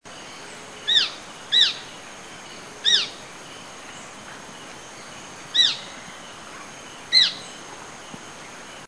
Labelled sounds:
Silvery-flanked Antwren (Myrmotherula luctuosa)
- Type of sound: song
- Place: Pernambuco, Igarassu, Usina São José, Brazil
- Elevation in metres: 4
- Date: 2007-10-10
- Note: ADMIN 17/10/2013: initially uploaded as M.axillaris, changed to M.luctuosa